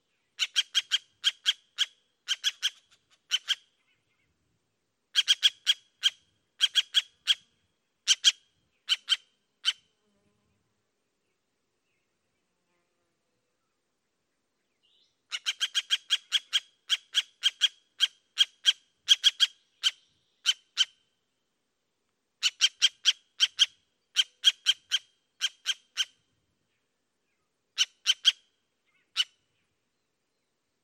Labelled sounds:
White-tailed Jay (Cyanocorax mystacalis)
- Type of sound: call